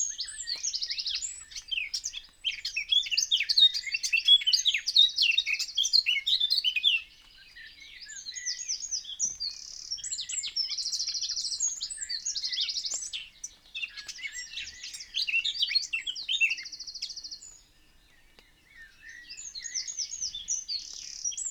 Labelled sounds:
Eurasian Blackcap (Sylvia atricapilla)
- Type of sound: song